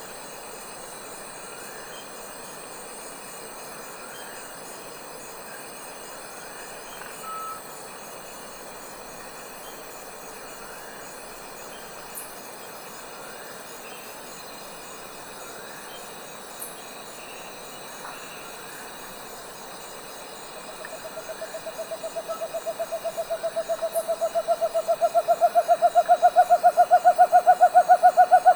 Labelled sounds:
Tawny-bellied Screech Owl (Megascops watsonii)
- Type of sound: canto